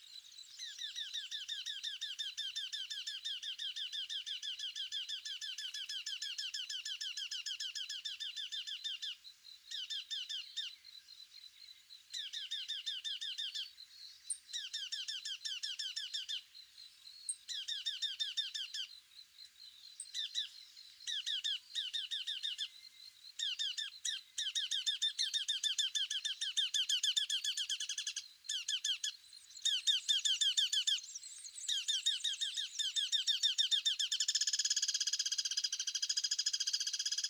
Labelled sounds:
Rufous-crowned Sparrow (Aimophila ruficeps)
- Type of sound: alarm call